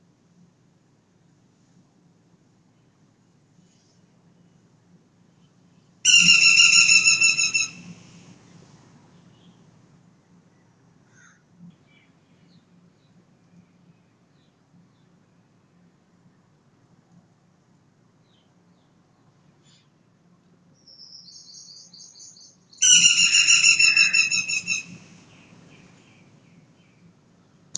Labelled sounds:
Black-rumped Flameback (Dinopium benghalense)
- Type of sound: call
- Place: Islamabad, Islamabad District, Islamabad Capital Territory, Pakistan
- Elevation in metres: 550
- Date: 2013-07-18 12:00
- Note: shortened the interval. bird in tree